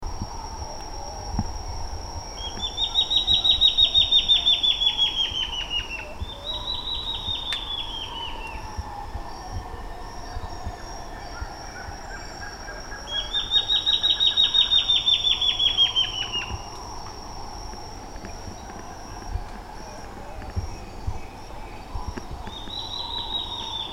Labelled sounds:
Black-faced Antbird (Myrmoborus myotherinus)
- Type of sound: song
- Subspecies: sororius
- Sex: male
- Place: Chupinguaia, Rondônia, Brazil
- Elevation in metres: 340
- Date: 2014-03-18 09:30